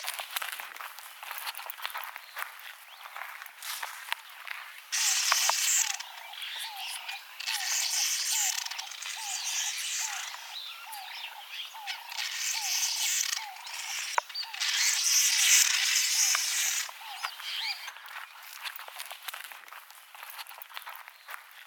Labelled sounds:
Chestnut Weaver (Ploceus rubiginosus)
- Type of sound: song
- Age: adult
- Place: Borena, Oromia, Ethiopia
- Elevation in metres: 850
- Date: 2019-11-01 11:30
- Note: Several individuals calling from low shrubs